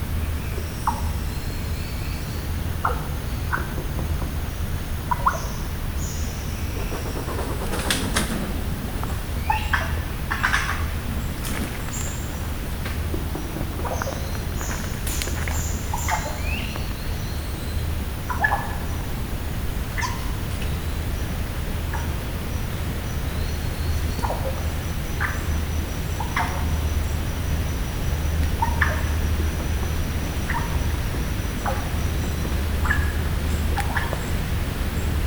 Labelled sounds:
Chestnut-headed Oropendola (Psarocolius wagleri)
- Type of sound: song